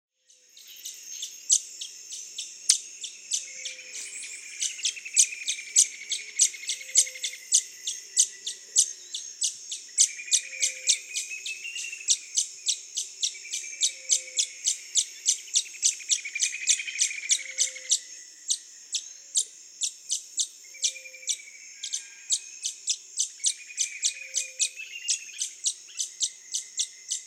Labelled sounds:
Long-tailed Hermit (Phaethornis superciliosus)